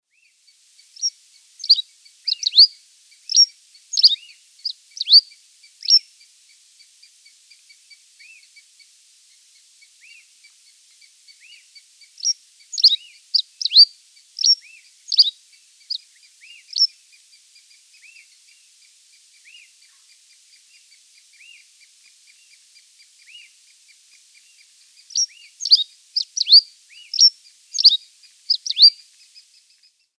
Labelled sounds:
Patagonian Sierra Finch (Phrygilus patagonicus)
- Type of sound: song
- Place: PN Lago Puelo, Chubut, Argentina